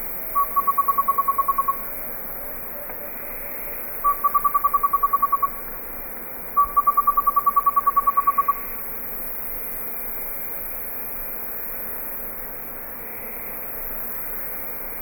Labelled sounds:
Yellow-rumped Tinkerbird (Pogoniulus bilineatus)
- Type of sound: song